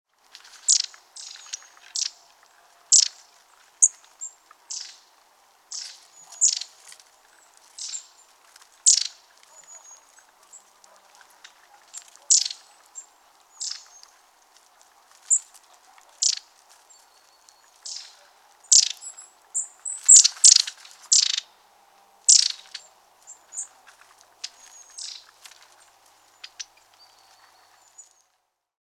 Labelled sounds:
Long-tailed Tit (Aegithalos caudatus)
- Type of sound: call
- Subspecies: caudatus
- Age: adult
- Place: Gmina Stary Brus (near Kołacze), włodawski, lubelskie, Poland
- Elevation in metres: 160
- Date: 2021-01-01 13:00